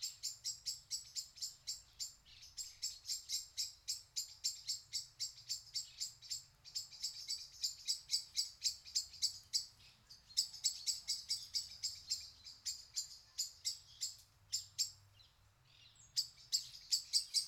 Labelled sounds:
Common Blackbird (Turdus merula)
- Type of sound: alarm call